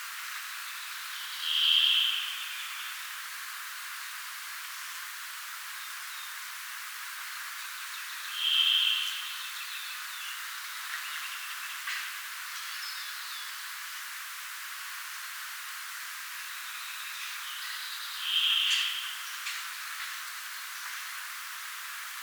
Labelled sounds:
Brambling (Fringilla montifringilla)
- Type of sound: call